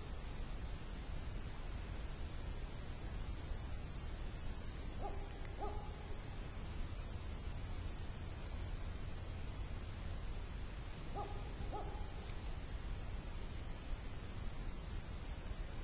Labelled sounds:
Ural Owl (Strix uralensis)
- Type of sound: alarm call